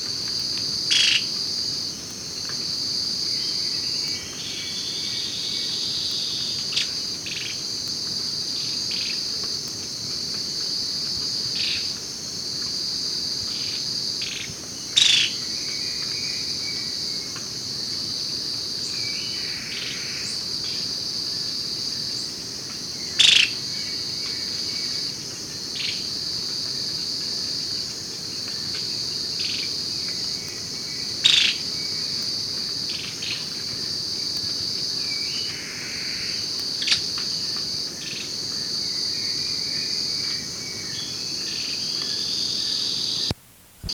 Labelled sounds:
Golden-winged Tody-Flycatcher (Poecilotriccus calopterus)
- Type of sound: call